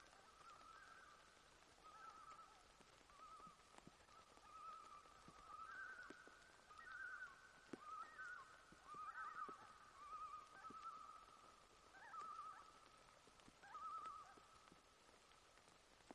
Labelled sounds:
Common Loon (Gavia immer)
- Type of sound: call